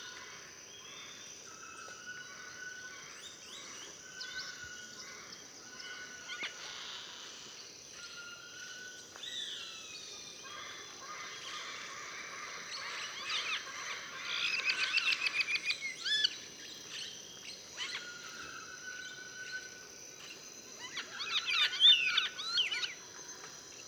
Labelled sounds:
Red-fan Parrot (Deroptyus accipitrinus)
- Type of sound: call